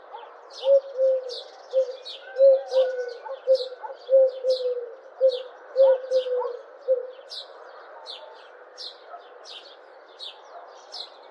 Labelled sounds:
Eurasian Collared Dove (Streptopelia decaocto)
- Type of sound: song
- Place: Limni Agias, Chania, Crete, Greece
- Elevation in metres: 40
- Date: 2013-05-04 05:00
- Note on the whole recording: Feral dogs and motorbikes in the background, Filtered 400Hz HighPass Filter and above 2 Khz to reduce volume of Italian sparrows